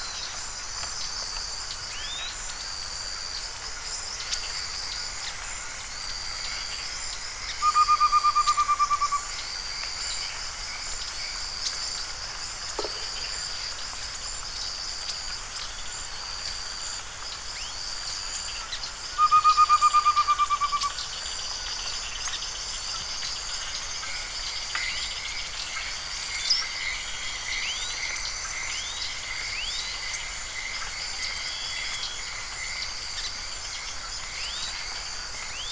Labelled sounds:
Amazonian Pygmy Owl (Glaucidium hardyi)
- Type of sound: song